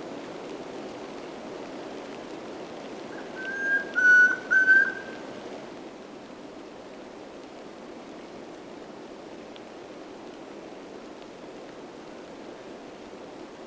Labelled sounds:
Chestnut-crowned Antpitta (Grallaria ruficapilla)
- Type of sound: song